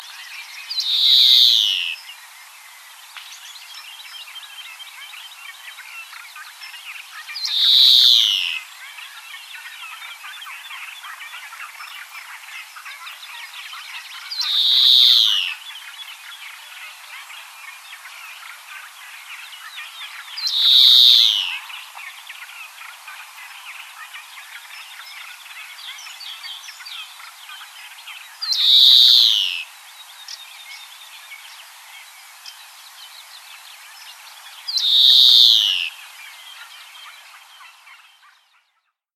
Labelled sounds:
European Greenfinch (Chloris chloris)
- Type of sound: call
- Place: Lesbos Prefecture, North Aegean, Egeo, Greece
- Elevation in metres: 20
- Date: 2014-04-26 08:30